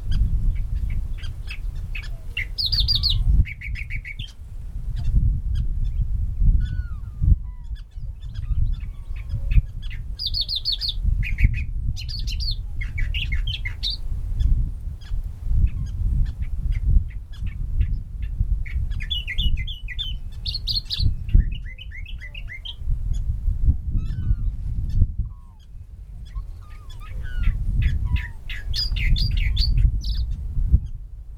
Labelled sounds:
Australian Reed Warbler (Acrocephalus australis)
- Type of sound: song